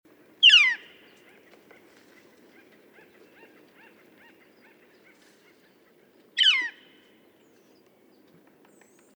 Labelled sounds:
Northern Flicker (Colaptes auratus)
- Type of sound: call
- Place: Rattlesnake road, El Dorado County, California, United States
- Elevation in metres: 1500
- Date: 2015-09-23 07:13